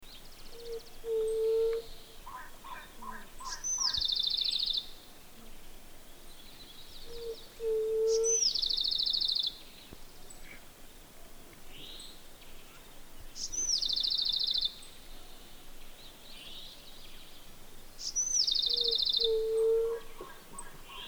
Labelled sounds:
White-tipped Dove (Leptotila verreauxi)
- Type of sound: song
- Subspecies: angelica
- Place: Oaxaca, Teotitlan de Valle, Mexico
- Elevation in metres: 1800
- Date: 2015-03-30 06:12